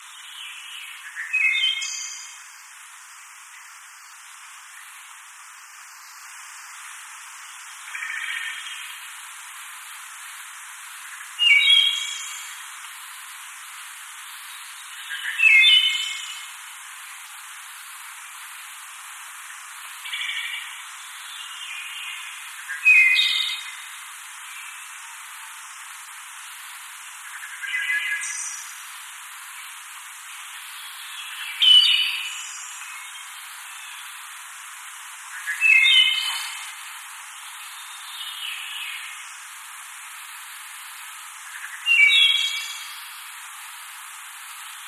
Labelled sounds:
Wood Thrush (Hylocichla mustelina)
- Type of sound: song
- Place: Backus Woods, Port Rowan, Regional Municipality of Haldimand-Norfolk, Ontario, Canada
- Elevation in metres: 200